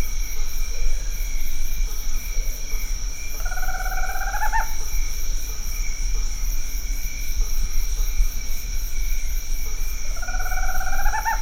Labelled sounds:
Tropical Screech Owl (Megascops choliba)
- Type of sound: song